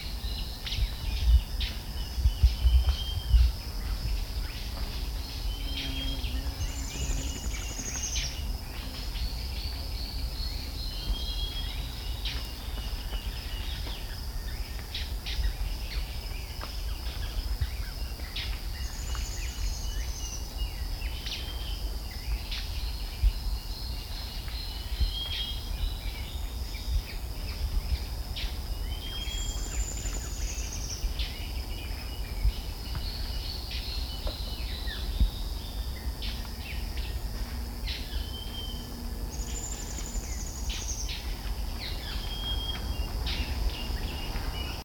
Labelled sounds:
Rufous-backed Stipplethroat (Epinecrophylla haematonota)